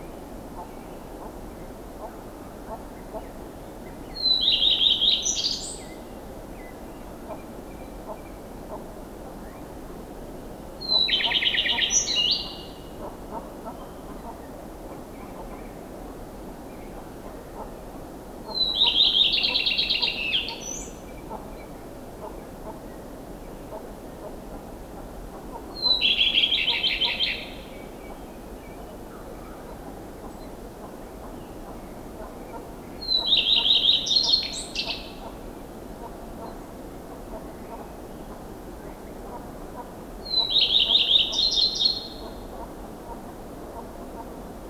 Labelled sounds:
Common Redstart (Phoenicurus phoenicurus)
- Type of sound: song